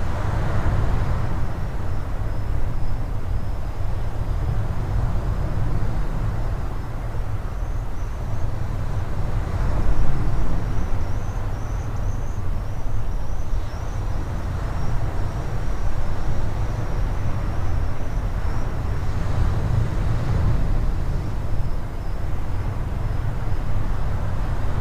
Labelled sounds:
White-rumped Swift (Apus caffer)